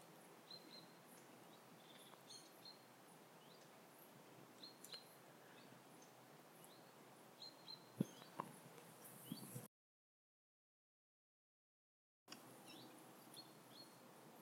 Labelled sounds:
Eurasian Blackcap (Sylvia atricapilla)